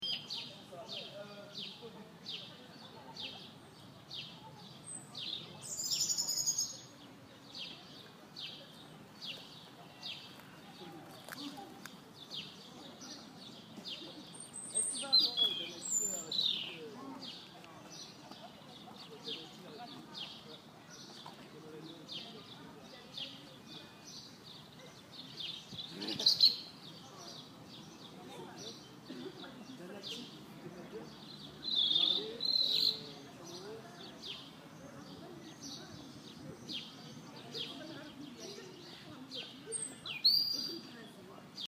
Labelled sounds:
European Robin (Erithacus rubecula)
- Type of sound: song
- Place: Trappes, Yvelines, Île-de-France, France
- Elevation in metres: 170
- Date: 2016-05-12 12:53
- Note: The bird was sitting on a low branch of a young maple tree (about three meters above the ground), between a public garden and a schoolyard in the suburb of Trappes, near Paris (mostly apartment buildings and lots of vegetation in streets and public gardens). Students were talking at about ten meters of distance, so the bird might have been slightly alarmed